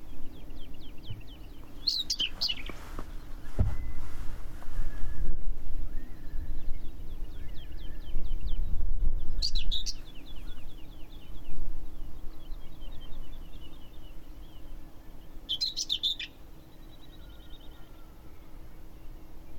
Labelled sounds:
Common Whitethroat (Curruca communis)
- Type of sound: song